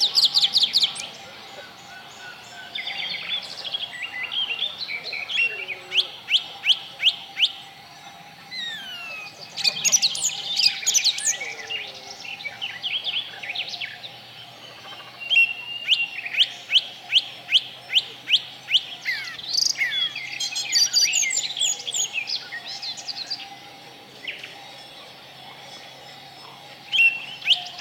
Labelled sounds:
Song Thrush (Turdus philomelos)
- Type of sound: song